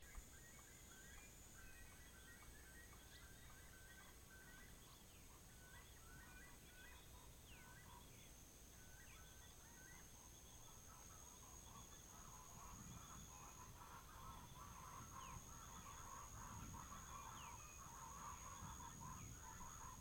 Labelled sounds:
Chestnut-winged Chachalaca (Ortalis garrula)
- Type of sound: song
- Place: SFF Los Colorados, San Juan de Nepomuceno, Bolívar, Colombia
- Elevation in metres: 300
- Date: 1996-08-01